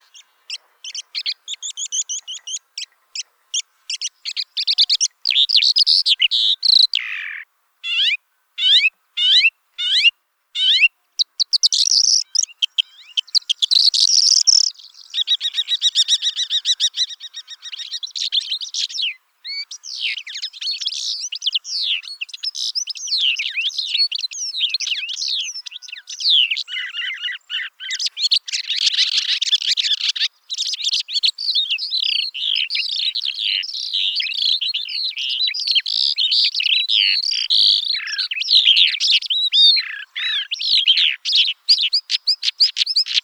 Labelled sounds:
Calandra Lark (Melanocorypha calandra)
- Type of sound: song
- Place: Tarquinia, Viterbo, Lazio, Italy
- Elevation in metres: 160
- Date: 2013-04-17 15:30